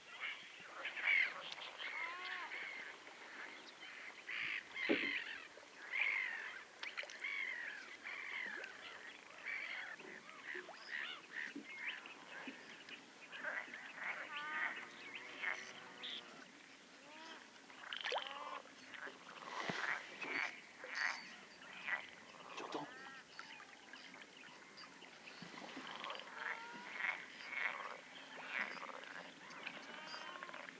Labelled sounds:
Spotted Crake (Porzana porzana)
- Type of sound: song